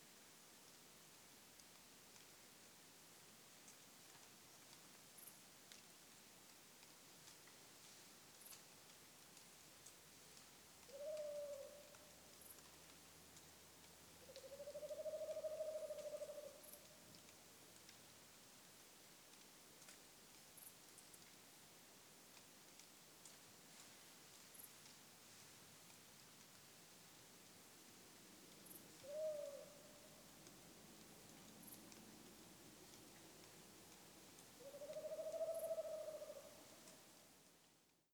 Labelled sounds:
Tawny Owl (Strix aluco)
- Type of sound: song